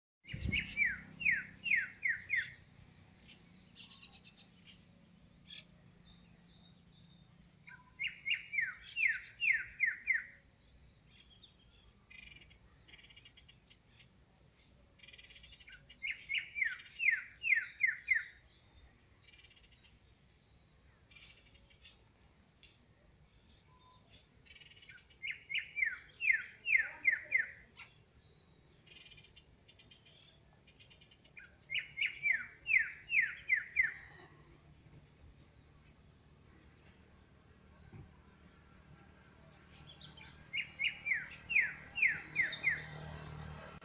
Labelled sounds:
Blue-grey Saltator (Saltator coerulescens)
- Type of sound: song
- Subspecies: azarae
- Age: adult
- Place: Leticia, Leticia, Amazonas, Colombia
- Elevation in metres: 94
- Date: 2021-08-31 07:30
- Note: Se encontró al individuo perchado en el dosel de un árbol de Pomarrosa, en el área de boscosa de la Universidad Nacional de Colombia - Sede Amazonas, en la zona de amortiguación del Aeropuerto General Alfredo Vásquez Cono de la ciudad de Leticia, Amazonas